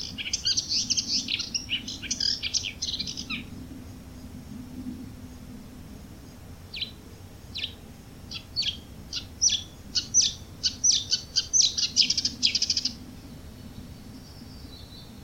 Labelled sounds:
Marsh Warbler (Acrocephalus palustris)
- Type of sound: song